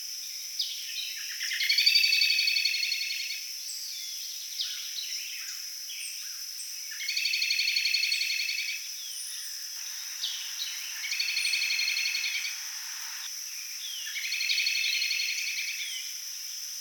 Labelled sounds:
American Robin (Turdus migratorius)
- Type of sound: song
- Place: Hendrix Habitat - Fairview, Williamson County, Tennessee, United States
- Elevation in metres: 260
- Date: 2020-07-06 05:30